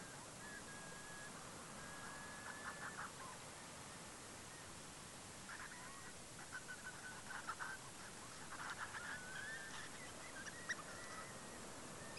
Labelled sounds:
Eurasian Whimbrel (Numenius phaeopus)
- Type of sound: chatter